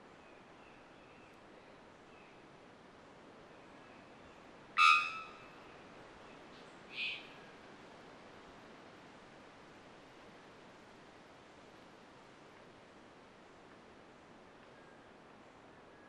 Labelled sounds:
Three-wattled Bellbird (Procnias tricarunculatus)
- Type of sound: song